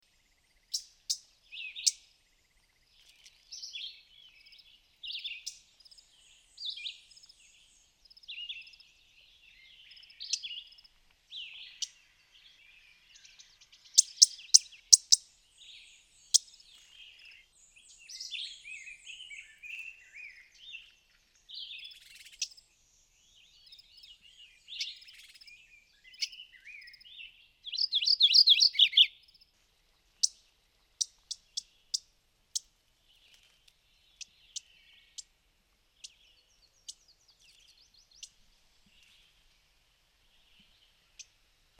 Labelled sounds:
Mourning Warbler (Geothlypis philadelphia)
- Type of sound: call, song
- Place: Sax-Zim Bog, St. Louis Co., Minnesota, United States
- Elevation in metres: 400
- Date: 2012-06-05 08:00
- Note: calls and one song from a male bird in response to playback